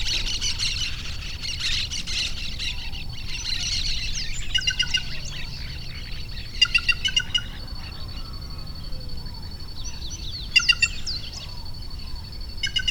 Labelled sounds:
White-naped Jay (Cyanocorax cyanopogon)
- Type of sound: call